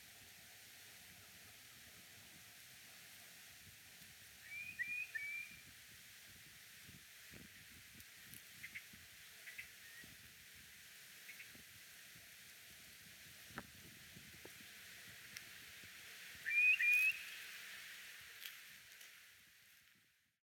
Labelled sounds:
Eurasian Curlew (Numenius arquata)
- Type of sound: call